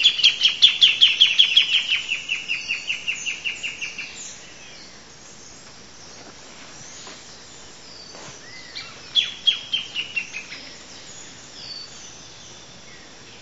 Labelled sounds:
Greater Thornbird (Phacellodomus ruber)